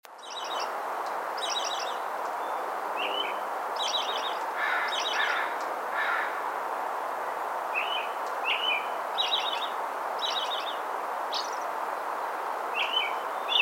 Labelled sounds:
American Robin (Turdus migratorius)
- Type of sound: song, subsong
- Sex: male
- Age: adult
- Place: 2310 North Wygant Street, North Portland, Multnomah County, Oregon, United States
- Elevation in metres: 60
- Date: 2020-02-20 05:51